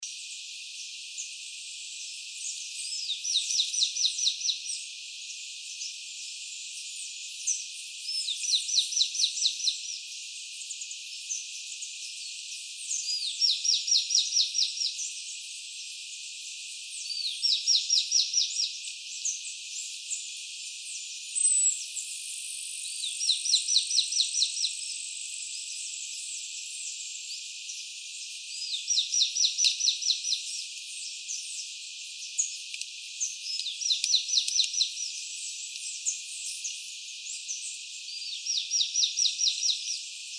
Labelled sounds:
Russet Antshrike (Thamnistes anabatinus)
- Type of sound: song
- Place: Brisas, Colombia
- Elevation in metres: 1400
- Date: 2021-11-02 17:00